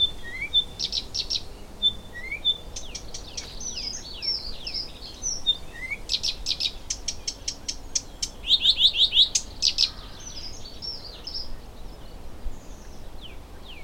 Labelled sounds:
Blyth's Reed Warbler (Acrocephalus dumetorum)
- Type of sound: song